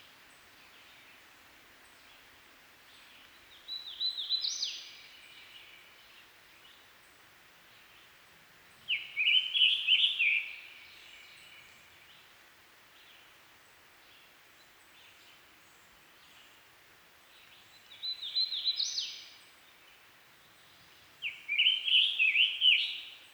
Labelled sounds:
Scarlet Tanager (Piranga olivacea)
- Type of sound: song